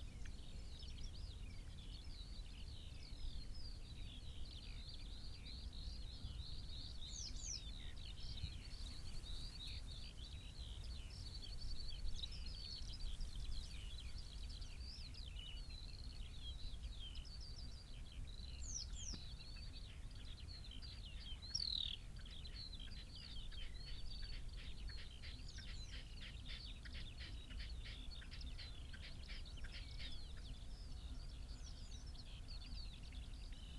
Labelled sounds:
Red-legged Partridge (Alectoris rufa)
- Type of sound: call